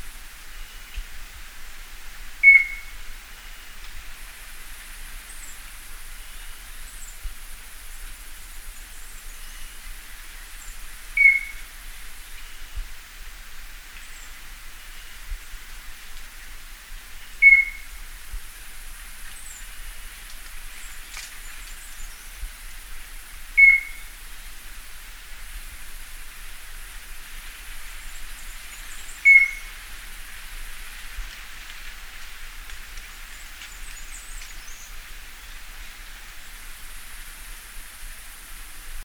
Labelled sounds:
Oxapampa Antpitta (Grallaria centralis)
- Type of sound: call